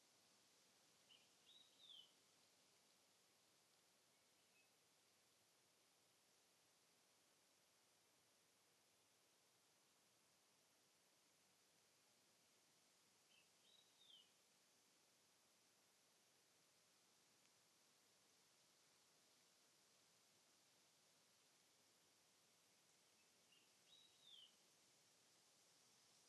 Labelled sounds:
Olive-sided Flycatcher (Contopus cooperi)
- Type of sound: song